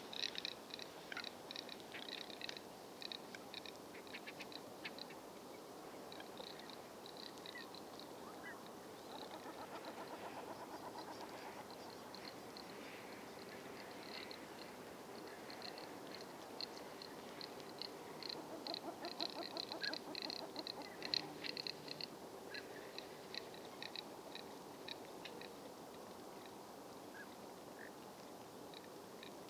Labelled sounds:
Garganey (Spatula querquedula)